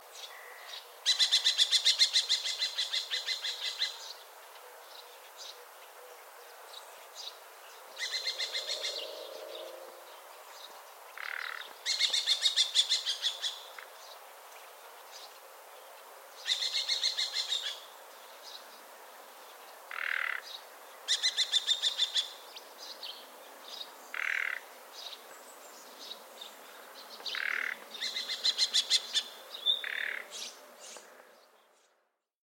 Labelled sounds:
Common Kestrel (Falco tinnunculus)
- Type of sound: flight call
- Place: Ried bei Kerzers, See, Fribourg, Switzerland
- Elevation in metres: 440
- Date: 2017-07-30 07:30